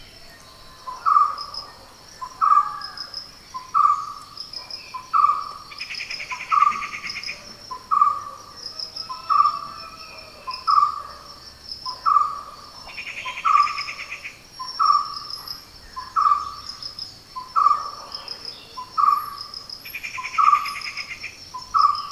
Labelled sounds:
White-cheeked Barbet (Psilopogon viridis)
- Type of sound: call
- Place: Adakkakundu, Malappuram, Kerala, India
- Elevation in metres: 90
- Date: 2019-03-17 06:41